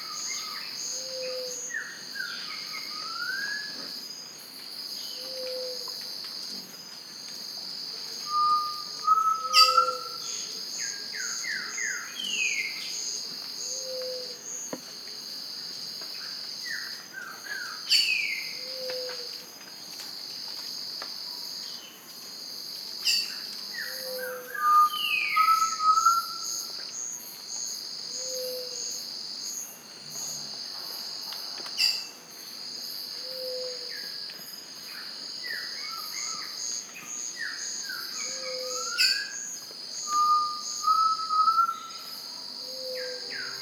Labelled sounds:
Undulated Tinamou (Crypturellus undulatus)
- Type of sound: song